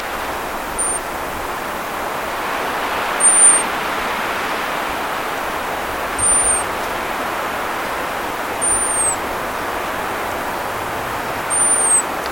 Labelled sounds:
American Robin (Turdus migratorius)
- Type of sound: call
- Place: Clingman's Dome Rd., Great Smoky Mountains National Park, North Carolina, United States
- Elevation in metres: 1600
- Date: 2014-04-21 19:30
- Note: A very high pitched call coming from a male in a fir next to the road